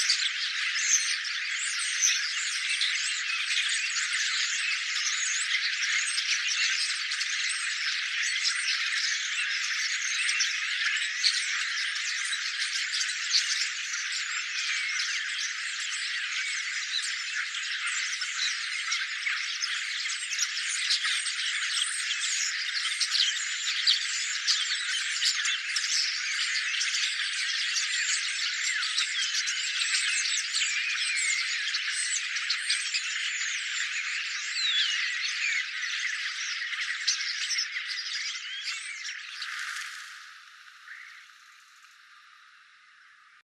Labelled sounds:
Common Starling (Sturnus vulgaris)
- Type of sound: call